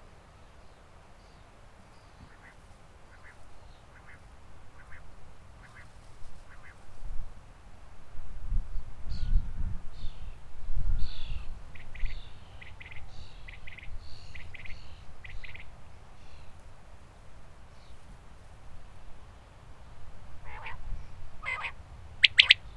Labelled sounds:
Common Quail (Coturnix coturnix)
- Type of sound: song